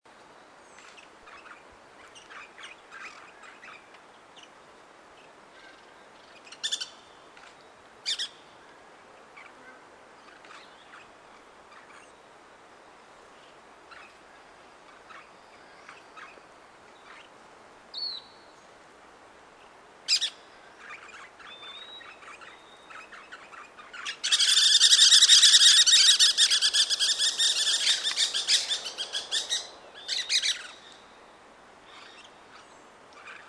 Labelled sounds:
Pfrimer's Parakeet (Pyrrhura pfrimeri)
- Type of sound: calls of a flock
- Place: São Domingos, state of Goiás, Brazil
- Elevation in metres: 614
- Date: 2010-07-11 16:41